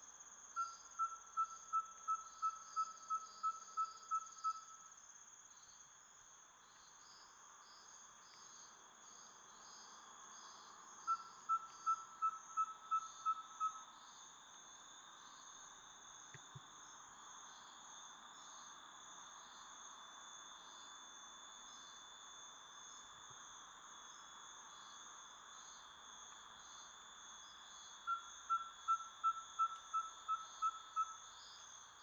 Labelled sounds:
Colima Pygmy Owl (Glaucidium palmarum)
- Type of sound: song